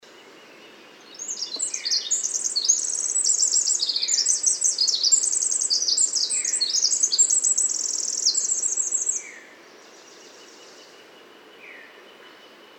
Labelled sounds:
Pacific Wren (Troglodytes pacificus)
- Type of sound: song
- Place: Point Reyes Station, Marin County, California, United States
- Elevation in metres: 50
- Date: 2019-06-21 07:28